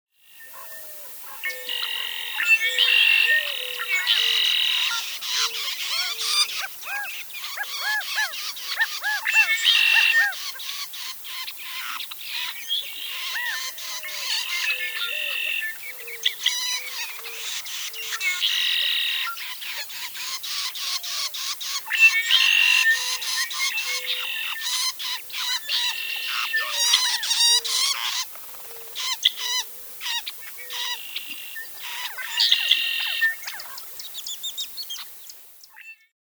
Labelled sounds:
Loggerhead Shrike (Lanius ludovicianus)
- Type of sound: begging call
- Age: juvenile
- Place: Griswold Hills Recreation Area, San Benito County, California, United States
- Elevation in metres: 400
- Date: 2022-04-04 07:12
- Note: three perched together on low brush being fed by adult, they look like they're barely out of the nest